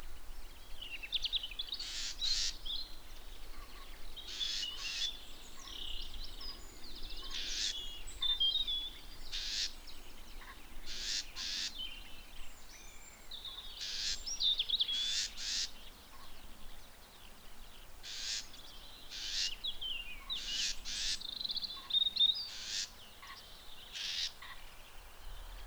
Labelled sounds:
Common Whitethroat (Curruca communis)
- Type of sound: alarm call
- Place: Welwyn Hatfield (near Hatfield), Hertfordshire, England, United Kingdom
- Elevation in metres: 80
- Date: 2016-05-01 08:23